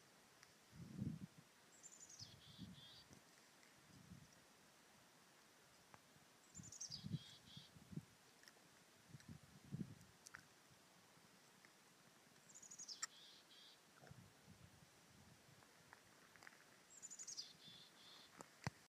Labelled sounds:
Mountain Chickadee (Poecile gambeli)
- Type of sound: call